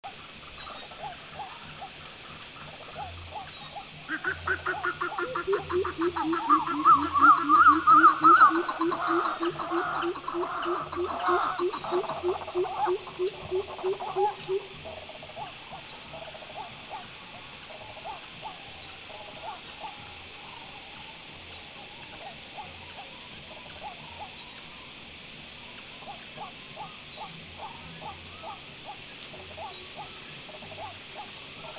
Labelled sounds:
White-breasted Waterhen (Amaurornis phoenicurus)
- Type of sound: call
- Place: eBird hotspot: Baan Maka Nature Lodge, Kaeng Krachan, Thailand
- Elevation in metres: 130
- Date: 2014-03-15 18:00